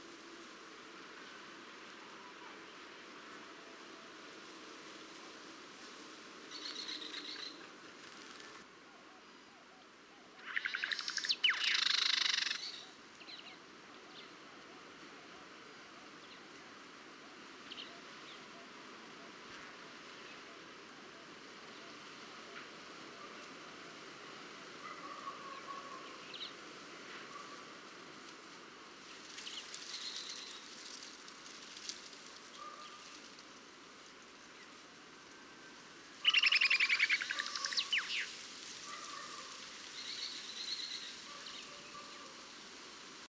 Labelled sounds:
Spectacled Weaver (Ploceus ocularis)
- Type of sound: call